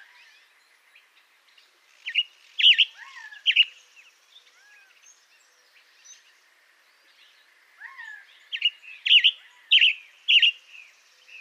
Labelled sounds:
Western Tanager (Piranga ludoviciana)
- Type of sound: song